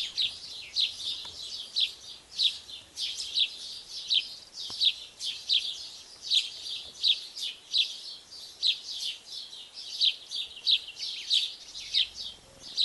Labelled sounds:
House Sparrow (Passer domesticus)